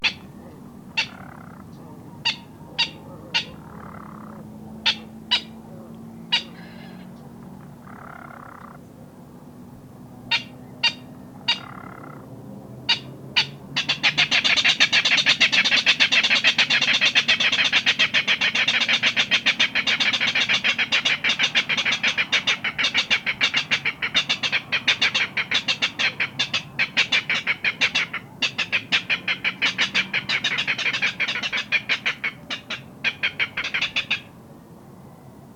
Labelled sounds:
Ridgway's Rail (Rallus obsoletus)
- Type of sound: call
- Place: Estero Santa Cruz, Sonora, Mexico
- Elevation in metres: 0
- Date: 2015-01-04 09:00
- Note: Calling from black mangroves